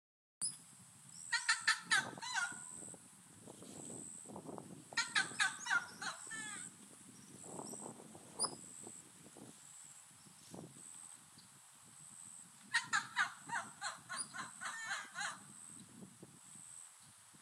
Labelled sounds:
Red-throated Caracara (Ibycter americanus)
- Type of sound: song
- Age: adult
- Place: El Cielo, Ciénaga de Oro, Córdoba, Colombia
- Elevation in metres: 100
- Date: 2020-01-30 06:00
- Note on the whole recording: Grabación filtrada, con intervalos acortados entre vocalizaciones 3 Individuos grabados en un potrero arbolado, a 6 metros del suelo